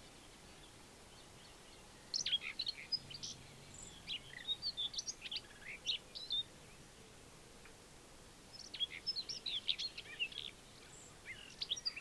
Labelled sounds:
Common Whitethroat (Curruca communis)